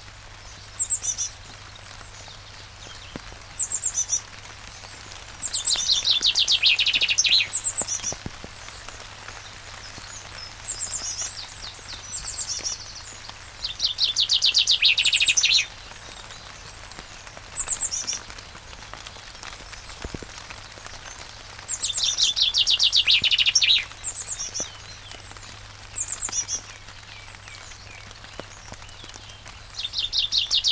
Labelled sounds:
Common Chaffinch (Fringilla coelebs)